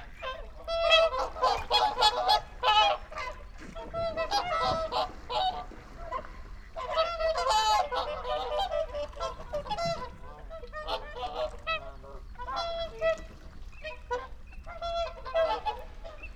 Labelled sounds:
Whooper Swan (Cygnus cygnus)